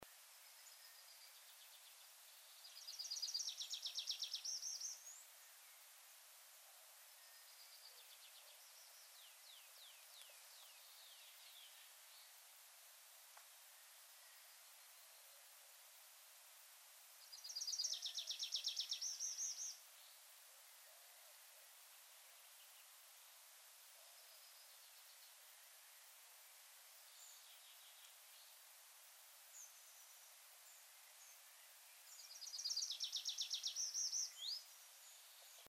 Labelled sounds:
Tree Pipit (Anthus trivialis)
- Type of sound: song
- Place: Kampina, Boxtel, Netherlands
- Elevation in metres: 15
- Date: 2009-06-12 20:00